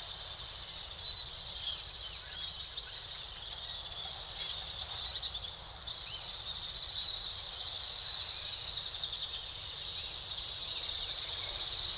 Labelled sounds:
Alpine Swift (Tachymarptis melba)